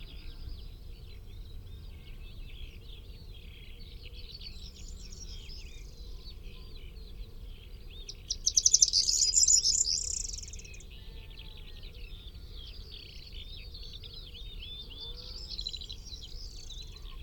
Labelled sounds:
Corn Bunting (Emberiza calandra)
- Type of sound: song